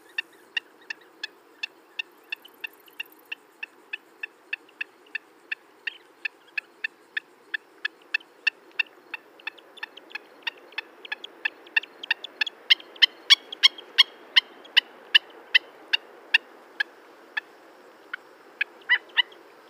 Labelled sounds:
Black-necked Stilt (Himantopus mexicanus)
- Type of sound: alarm call